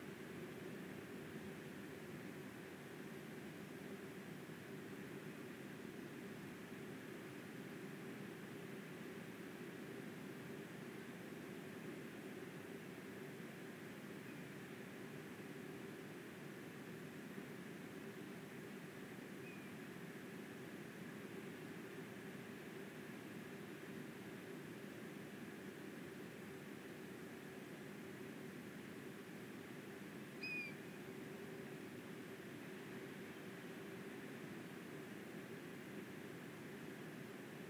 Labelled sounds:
European Golden Plover (Pluvialis apricaria)
- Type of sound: nocturnal flight call